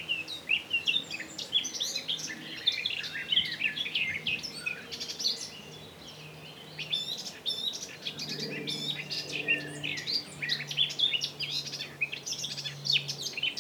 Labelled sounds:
Eurasian Blackcap (Sylvia atricapilla)
- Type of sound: song